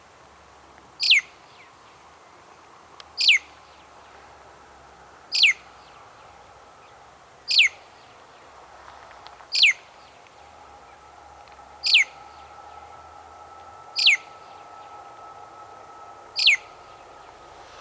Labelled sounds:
Tawny Antpitta (Grallaria quitensis)
- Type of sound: call
- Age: adult
- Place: Papallacta Pass, Napo, Ecuador
- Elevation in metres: 4100
- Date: 2021-12-14 18:00
- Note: About 15m away atop a shrub in paramo